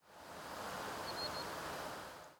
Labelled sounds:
Common Sandpiper (Actitis hypoleucos)
- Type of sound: flight call, nocturnal flight call
- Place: Arrondissement Halle-Vilvoorde (near Linkebeek), Vlaams-Brabant, Vlaams Gewest, Belgium
- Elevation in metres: 40
- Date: 2023-04-27 04:45